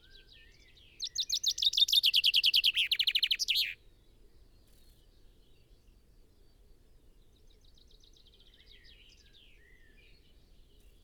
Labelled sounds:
Common Chaffinch (Fringilla coelebs)
- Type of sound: song